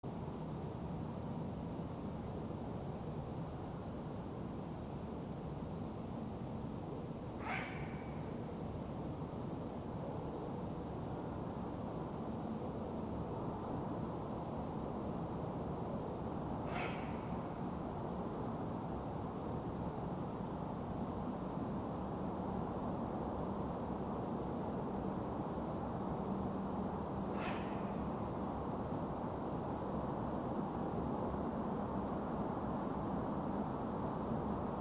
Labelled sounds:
Ural Owl (Strix uralensis)
- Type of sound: call
- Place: Cheboksary, Gorod Cheboksary, Chuvashia, Russian Federation
- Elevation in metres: 180
- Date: 2019-03-13 22:00